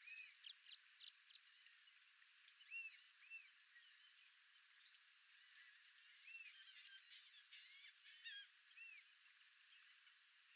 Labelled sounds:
Savannah Sparrow (Passerculus sandwichensis)
- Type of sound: song